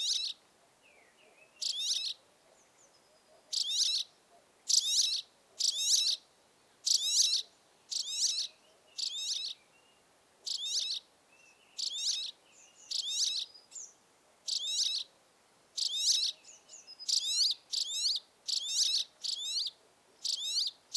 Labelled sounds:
Rock Sparrow (Petronia petronia)